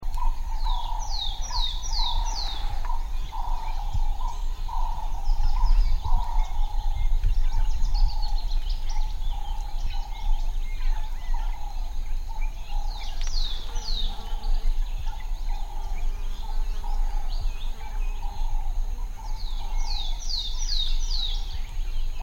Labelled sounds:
Golden-breasted Bunting (Emberiza flaviventris)
- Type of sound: call
- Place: Hwange, Matabeleland North Province, Zimbabwe
- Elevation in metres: 1000
- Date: 2016-12-18 09:00